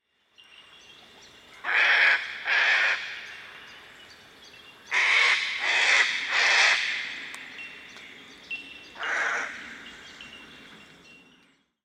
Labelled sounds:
Sulphur-crested Cockatoo (Cacatua galerita)
- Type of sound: flight call
- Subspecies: galerita
- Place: Dharug National Park (near Gunderman), New South Wales, Australia
- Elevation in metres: 20
- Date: 2015-03-20 08:00